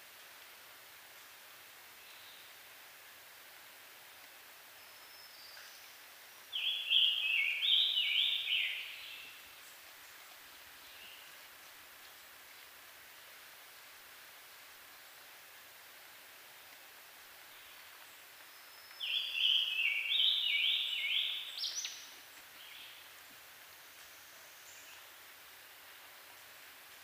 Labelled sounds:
Scarlet Tanager (Piranga olivacea)